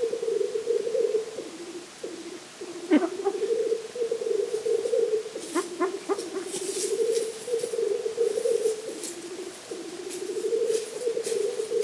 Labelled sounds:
Black Grouse (Lyrurus tetrix)
- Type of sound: song